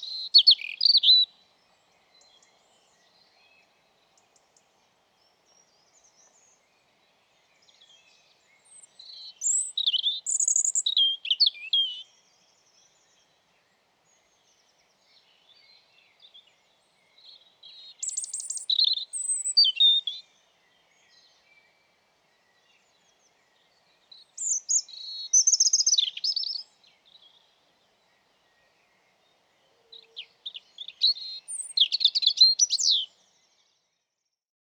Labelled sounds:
European Robin (Erithacus rubecula)
- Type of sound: song